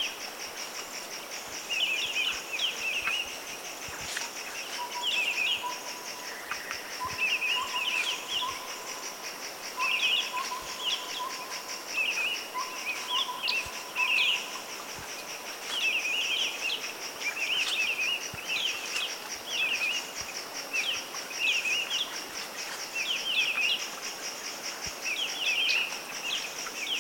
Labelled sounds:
Brown Bullfinch (Pyrrhula nipalensis)
- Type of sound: song